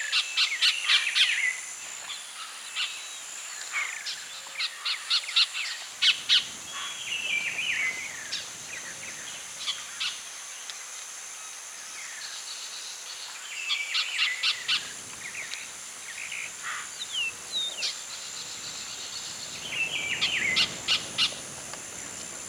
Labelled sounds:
Brown-throated Parakeet (Eupsittula pertinax)
- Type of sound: call